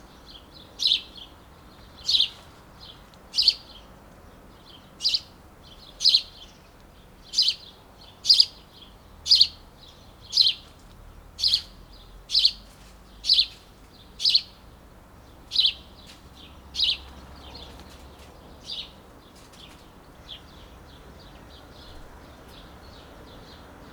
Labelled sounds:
House Sparrow (Passer domesticus)